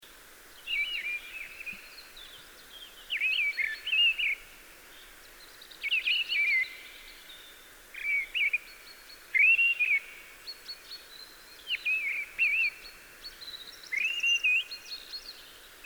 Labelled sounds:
Mistle Thrush (Turdus viscivorus)
- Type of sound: song
- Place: Sokas, Latvia
- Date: 2010-05-02 17:00